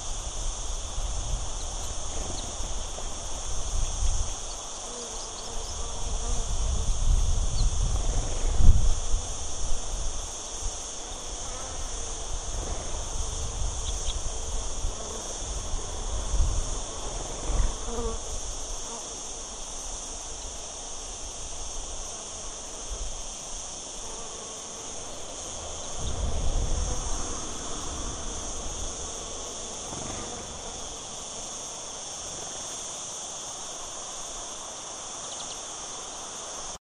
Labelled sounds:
Red Crossbill (Loxia curvirostra)